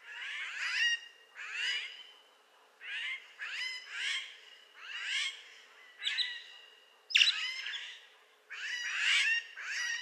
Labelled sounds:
Mexican Cacique (Cassiculus melanicterus)
- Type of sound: call